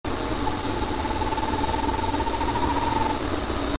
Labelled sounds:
Eastern Screech Owl (Megascops asio)
- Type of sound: song
- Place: Guadalupe, Guadalupe, Nuevo León, Mexico
- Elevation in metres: 480
- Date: 2023-09-24 03:40